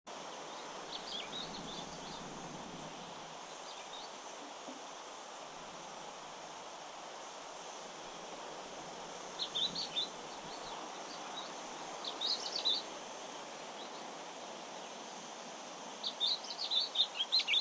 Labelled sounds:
Thekla's Lark (Galerida theklae)
- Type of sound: call, flight call
- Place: refugio de la serpiente, estepa, Sevilla, Andalucía, Spain
- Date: 2015-07-17
- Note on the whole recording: Galerida theklae se diferencia de Galerida Cristata por el hábitat y las vocalizaciones, ya que su aspecto físico es muy similar. En un punto de agua por la mañana. Se puede oír gran número de cigarras Cicada Barbara cantando, y muchas abejas Apis Mellifera recogiendo agua. En este refugio se ha restaurado una casa antigua de pueblo, se han plantado árboles y se han instalado comederos, bebederos y una estación de anillamiento. Se están realizando gran cantidad de actividades en el lugar